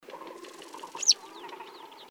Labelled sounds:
Citrine Wagtail (Motacilla citreola)
- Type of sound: call
- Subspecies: citreola
- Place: Bayankhongorijn Khukh Nuur, Mongolia
- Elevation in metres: 3100
- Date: 2013-06-04 05:07